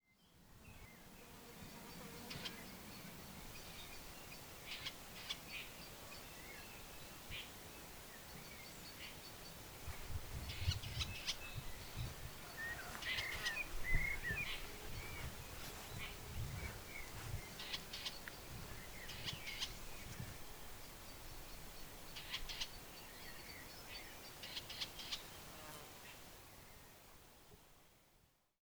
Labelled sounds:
Red-backed Shrike (Lanius collurio)
- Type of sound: call
- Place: Villa Passo, TE, Italy
- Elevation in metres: 600
- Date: 2023-05-13 12:00